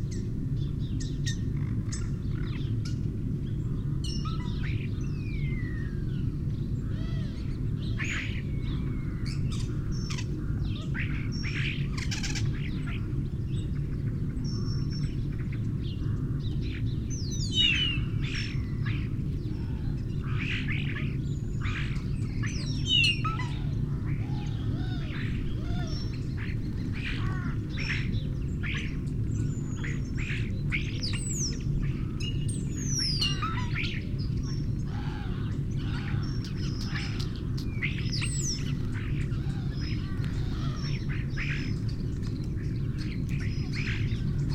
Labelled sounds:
Common Starling (Sturnus vulgaris)